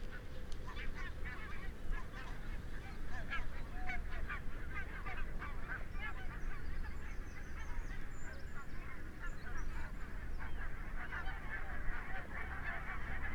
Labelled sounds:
Barnacle Goose (Branta leucopsis)